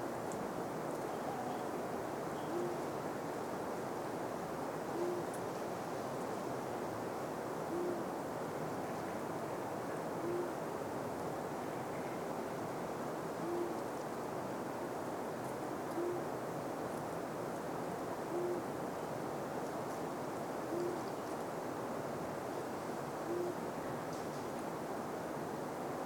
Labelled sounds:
Long-eared Owl (Asio otus)
- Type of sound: song